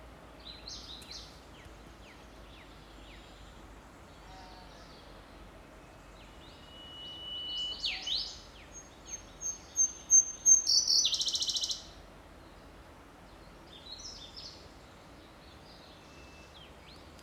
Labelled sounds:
Indian Blue Robin (Larvivora brunnea)
- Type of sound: song